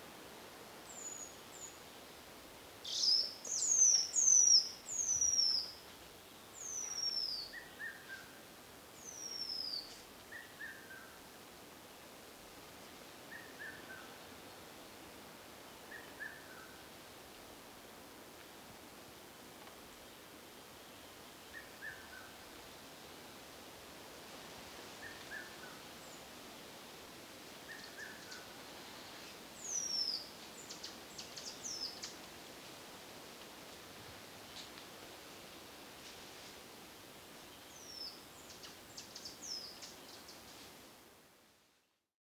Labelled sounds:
Grey Cuckooshrike (Ceblepyris caesius)
- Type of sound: call